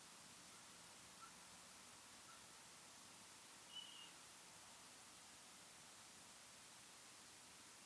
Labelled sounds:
Water Rail (Rallus aquaticus)
- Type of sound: nocturnal flight call
- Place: Great Britain Sheffield, South Yorkshire, England, United Kingdom
- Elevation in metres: 60
- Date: 2020-04-30 00:38
- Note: Single call ( dog barking in distance) high pass filter used